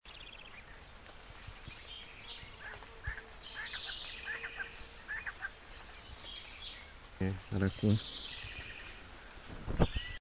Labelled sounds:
Ochraceous Piculet (Picumnus limae)
- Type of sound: song
- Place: Serraria, Paraiba, Brazil
- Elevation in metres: 380
- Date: 2007-01-01 06:00
- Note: I cut an interval of aprox. 35 s between the sequences